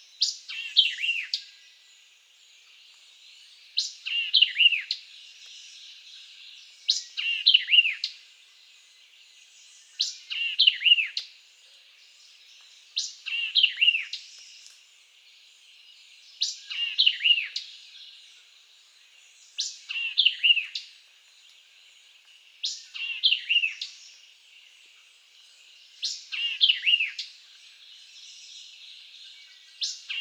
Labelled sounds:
White-eyed Vireo (Vireo griseus)
- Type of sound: dawn song